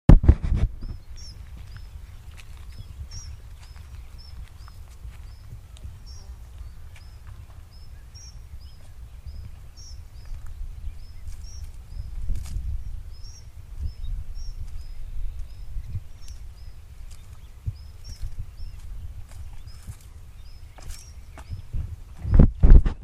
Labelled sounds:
Dunnock (Prunella modularis)
- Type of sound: call
- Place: lora del río, sevilla, andalucía, Spain
- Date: 2014-11-01